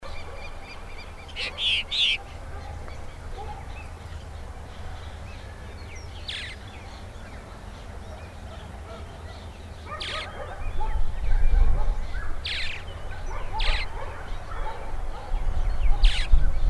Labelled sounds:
Grey-breasted Martin (Progne chalybea)
- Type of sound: call
- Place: Campo Avalos-KM 173, Monte Caseros, Corrientes, Argentina
- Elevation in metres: 80
- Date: 2010-08-18